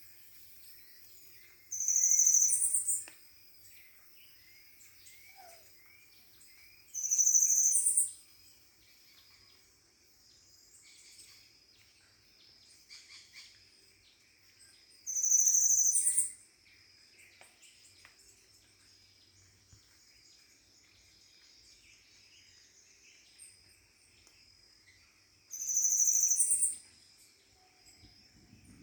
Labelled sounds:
Temminck's Seedeater (Sporophila falcirostris)
- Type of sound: song
- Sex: male
- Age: adult
- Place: Guaramirim, Santa Catarina, Brazil
- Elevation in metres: 110
- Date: 2021-11-04 08:00